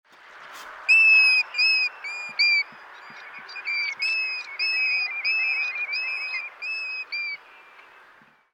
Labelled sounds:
European Golden Plover (Pluvialis apricaria)
- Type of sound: alarm call, flight call
- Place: Lierne, Trøndelag, Norway
- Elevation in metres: 340
- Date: 2020-05-20 18:35